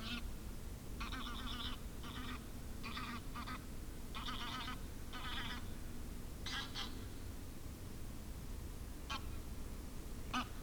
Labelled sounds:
Greylag Goose (Anser anser)
- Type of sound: flight call